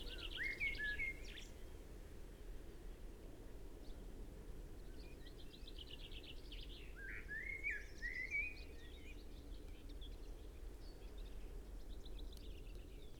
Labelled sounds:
Willow Warbler (Phylloscopus trochilus)
- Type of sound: song